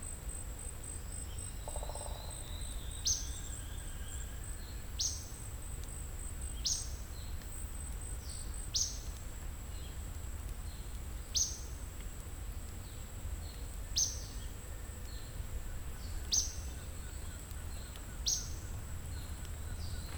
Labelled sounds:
Acadian Flycatcher (Empidonax virescens)
- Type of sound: call